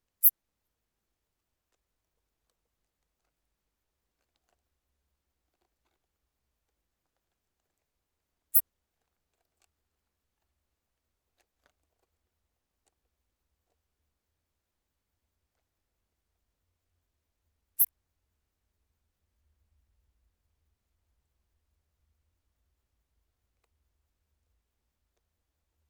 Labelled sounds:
Brunner's Saddle Bush-cricket (Steropleurus brunnerii)
- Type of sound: calling song
- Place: (Extremadura - Badajoz) Monasterio de Santa Maria de Tentudia, 2016-07-02 loc 1, Spain
- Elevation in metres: 1085
- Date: 2016-07-09